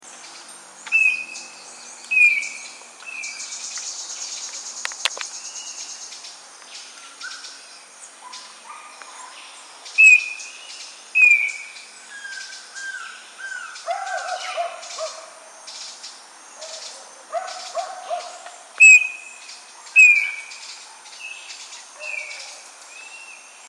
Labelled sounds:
Chestnut-backed Antbird (Poliocrania exsul)
- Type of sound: song
- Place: Golfito, Puntarenas, Costa Rica
- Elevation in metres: 70
- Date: 2012-08-16 15:00